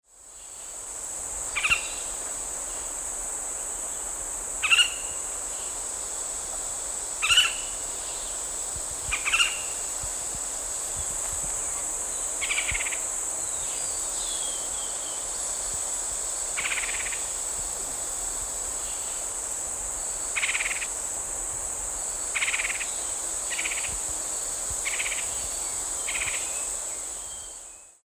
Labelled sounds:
Black-cheeked Woodpecker (Melanerpes pucherani)
- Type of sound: call, alarm call
- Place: Esmeraldas: Playa de Oro, foothill zone ca. 7 km E of village, Río Santiago, Ecuador
- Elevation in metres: 100
- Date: 1997-02-22